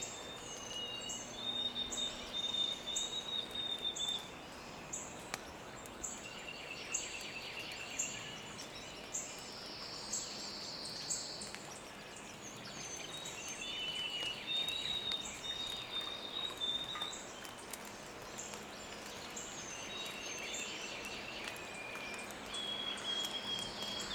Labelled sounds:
White-throated Sparrow (Zonotrichia albicollis)
- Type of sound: song
- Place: Skidaway Island, Chatham County, GA USA, United States
- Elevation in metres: 4
- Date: 2016-04-02 09:30